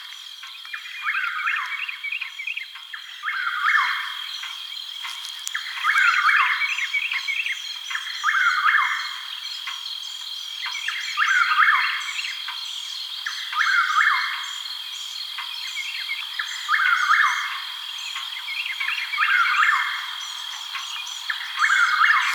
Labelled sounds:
Chuck-will's-widow (Antrostomus carolinensis)
- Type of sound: song
- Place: Lawton, Comanche County, Oklahoma, United States
- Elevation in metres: 440
- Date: 2020-06-13 05:58